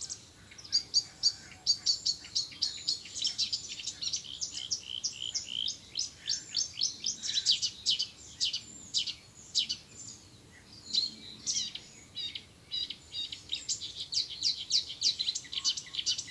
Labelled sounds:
Marsh Warbler (Acrocephalus palustris)
- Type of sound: dawn song